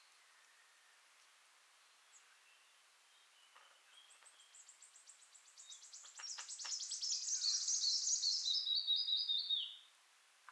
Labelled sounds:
Red-breasted Flycatcher (Ficedula parva)
- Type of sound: song